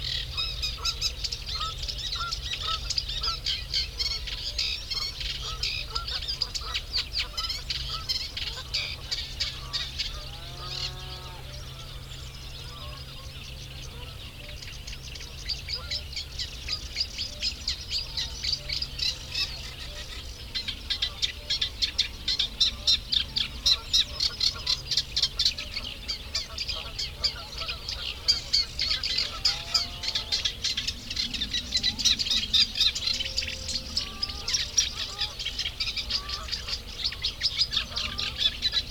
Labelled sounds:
Eurasian Reed Warbler (Acrocephalus scirpaceus)
- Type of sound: song